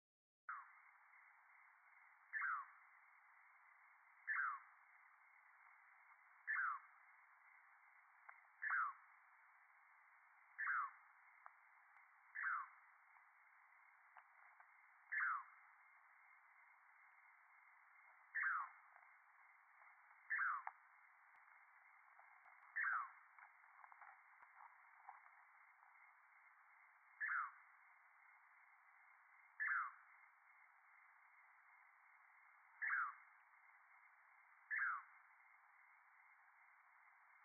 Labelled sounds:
Eared Poorwill (Nyctiphrynus mcleodii)
- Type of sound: dawn song, song
- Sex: male
- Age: adult
- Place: Tiamba, Uruapan Municipality, Michoacán, Mexico
- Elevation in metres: 2100
- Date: 2021-03-19 19:55